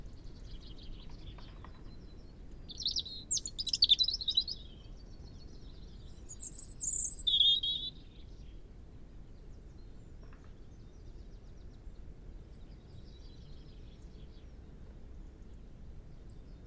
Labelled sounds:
European Robin (Erithacus rubecula)
- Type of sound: song
- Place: Ryedale District (near West Heslerton), North Yorkshire, England, United Kingdom
- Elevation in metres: 170
- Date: 2017-03-11 08:44